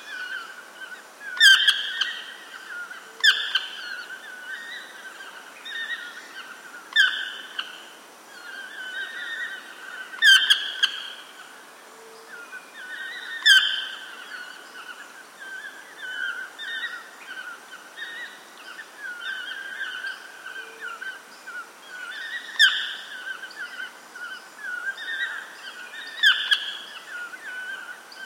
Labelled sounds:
Yellow-throated Toucan (Ramphastos ambiguus)
- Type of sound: song